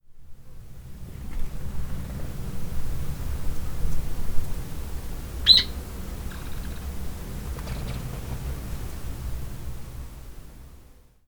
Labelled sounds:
Crag Chilia (Ochetorhynchus melanurus)
- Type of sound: call
- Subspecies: melanurus
- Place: La Mina - Cuesta La Dormida, Chile
- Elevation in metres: 1600
- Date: 2019-05-01 13:00